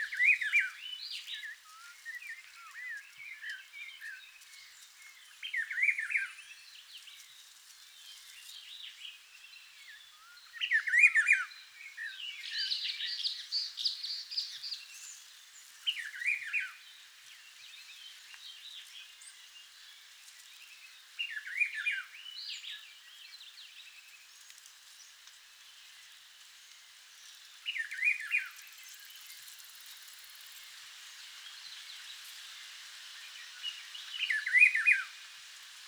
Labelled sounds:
Rufous-browed Peppershrike (Cyclarhis gujanensis)
- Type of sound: song